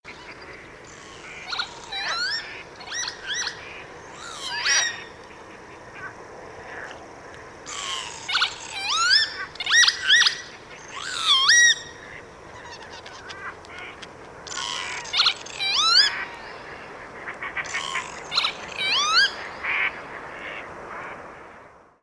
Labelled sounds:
Northern Lapwing (Vanellus vanellus)
- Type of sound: song
- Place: Laakdal, Antwerpen, Vlaanderen, Belgium
- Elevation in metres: 20
- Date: 2020-05-08 22:05